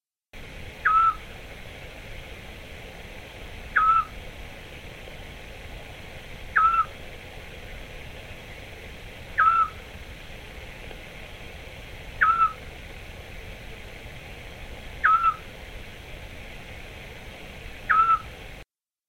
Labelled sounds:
Eurasian Scops Owl (Otus scops)
- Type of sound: song
- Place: Waldbronn, Baden-Württemberg, Germany
- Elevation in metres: 280
- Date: 2012-05-12 22:50
- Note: originally recorded in the field by calling my mailbox with my mobile. At home re-recorded with my Olympus LS5 - that´s why the quality is so bad. If I had taken the LS5 with me on the trip, the recording would have very good quality (distance to the bird <20m)